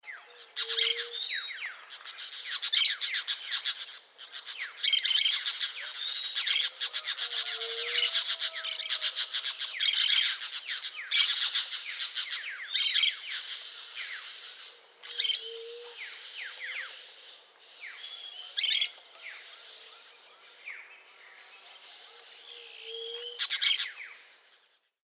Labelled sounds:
Orange-chinned Parakeet (Brotogeris jugularis)
- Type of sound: call
- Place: Mana Dulce, Cundinamarca, Colombia
- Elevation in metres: 380
- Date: 2018-07-23 16:30